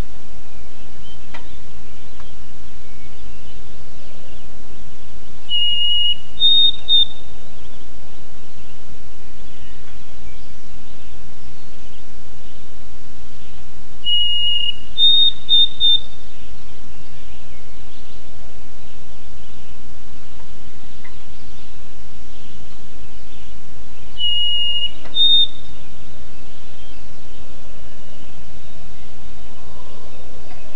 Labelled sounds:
White-throated Sparrow (Zonotrichia albicollis)